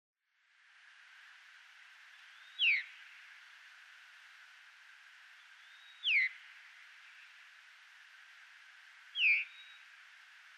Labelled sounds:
Veery (Catharus fuscescens)
- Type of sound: call
- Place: Baxter's Hollow, Sauk County, Wisconsin, United States
- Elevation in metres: 340
- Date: 2011-05-17 18:29